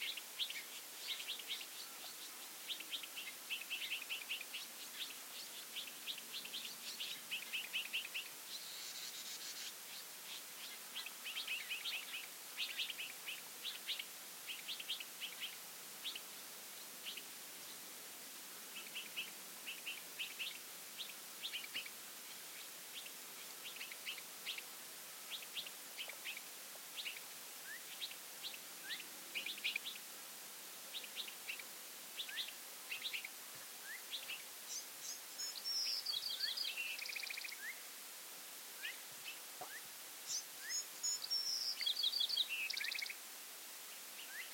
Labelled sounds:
Bewick's Wren (Thryomanes bewickii)